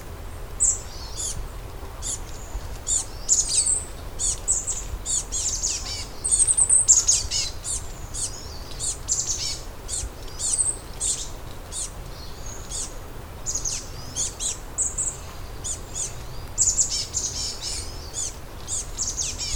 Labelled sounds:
Chestnut-backed Chickadee (Poecile rufescens)
- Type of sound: call